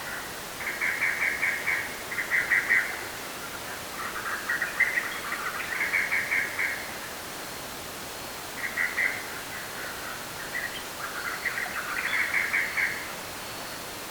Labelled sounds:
Little Greenbul (Eurillas virens)
- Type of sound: song